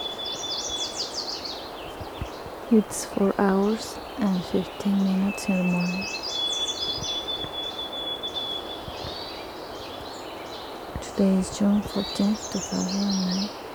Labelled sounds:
White-throated Sparrow (Zonotrichia albicollis)
- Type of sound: song